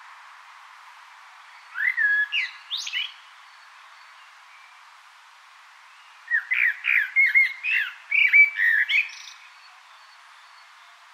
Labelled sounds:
Common Blackbird (Turdus merula)
- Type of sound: song